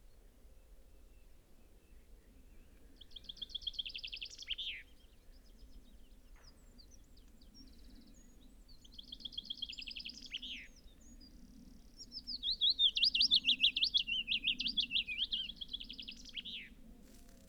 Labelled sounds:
Willow Warbler (Phylloscopus trochilus)
- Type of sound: song